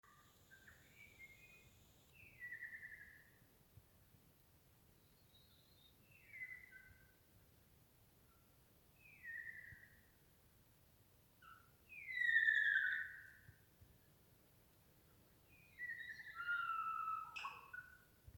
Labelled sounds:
New Zealand Kaka (Nestor meridionalis)
- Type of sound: call
- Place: Arohaki Lagoon Track, Whirinaki Forest Park, New Zealand
- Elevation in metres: 440
- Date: 2017-12-28 14:30
- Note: Several kaka trills can be heard early on, then particularly interesting "bomb drop" call is audible at end of recording. This particular individual was giving that call repeatedly but I was only able to record it once. Not sure what its significance was